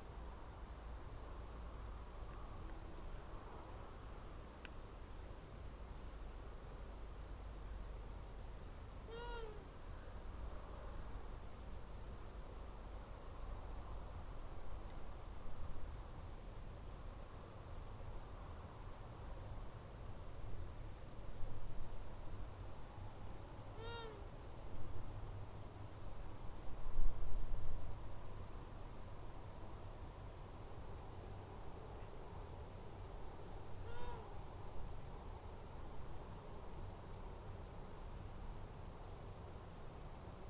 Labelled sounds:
Long-eared Owl (Asio otus)
- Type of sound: song